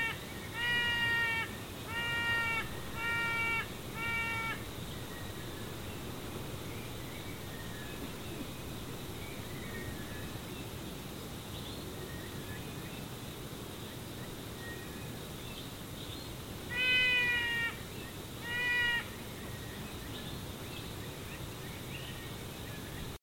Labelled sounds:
Trumpeter Hornbill (Bycanistes bucinator)
- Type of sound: call